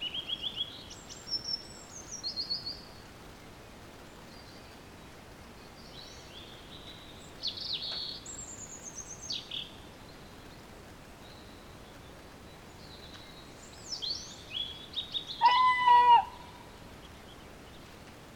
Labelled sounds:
Tawny Owl (Strix aluco)
- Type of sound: song